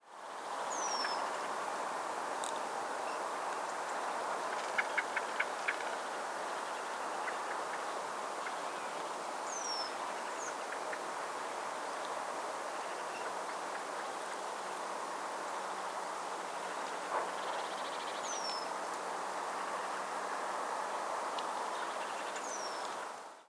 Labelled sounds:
Eurasian Penduline Tit (Remiz pendulinus)
- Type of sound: call
- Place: Réserve Naturelle Nationale du Marais d'Orx (near Labenne), Landes, Nouvelle-Aquitaine, France
- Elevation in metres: 10
- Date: 2017-12-02 18:00